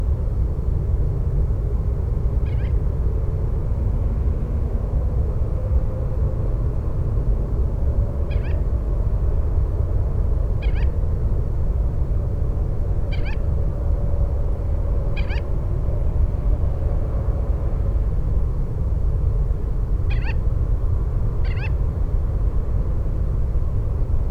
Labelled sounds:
Gull-billed Tern (Gelochelidon nilotica)
- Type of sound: nocturnal flight call
- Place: Devesa de L'Albufera, Valencia, Spain
- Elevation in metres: 0
- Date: 2022-05-01 00:30